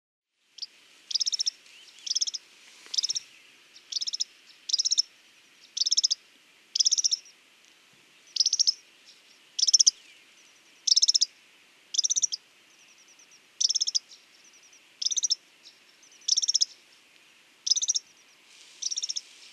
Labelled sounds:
Pink-rumped Rosefinch (Carpodacus waltoni)
- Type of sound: call
- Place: Monastery south of Lhasa, China
- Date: 2019-07-23 17:30